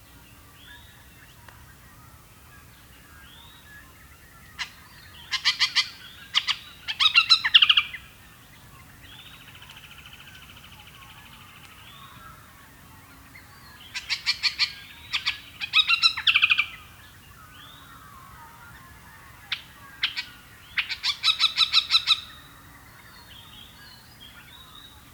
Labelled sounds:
Purple-gaped Honeyeater (Lichenostomus cratitius)